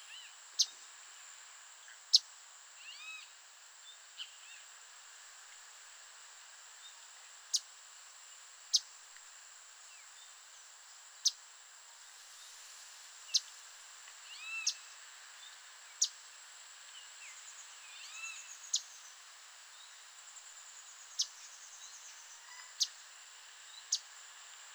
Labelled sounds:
Mangrove Warbler (Setophaga petechia)
- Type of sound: call
- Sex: female
- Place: Puerto Ceiba, Paraíso, Tabasco, Mexico
- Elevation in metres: 0
- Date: 2023-06-18 06:19